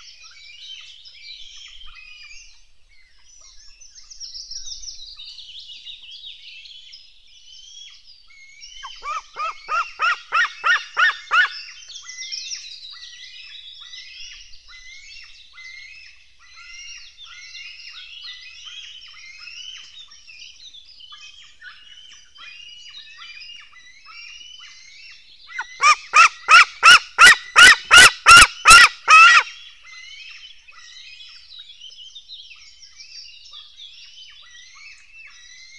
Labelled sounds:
White-tailed Eagle (Haliaeetus albicilla)
- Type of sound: begging call